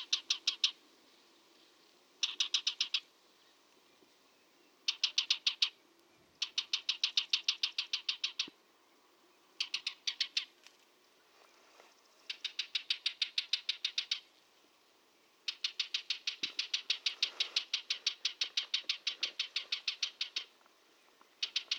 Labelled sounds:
Barred Warbler (Curruca nisoria)